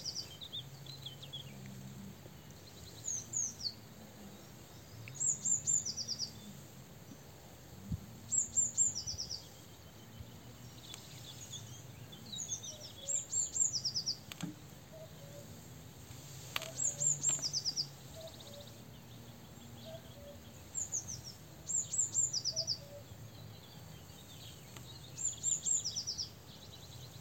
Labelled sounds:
Eurasian Blue Tit (Cyanistes caeruleus)
- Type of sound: song